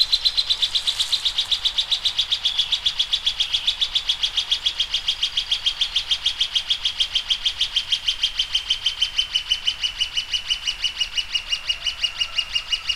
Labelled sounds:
Planalto Woodcreeper (Dendrocolaptes platyrostris)
- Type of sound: song